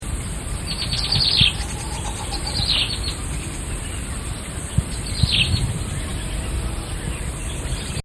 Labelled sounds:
Yellow-bellied Prinia (Prinia flaviventris)
- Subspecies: latrunculus
- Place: Pematanggadung, West Kalimantan, Borneo, Indonesia
- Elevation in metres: 10
- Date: 2008-12-03 9:35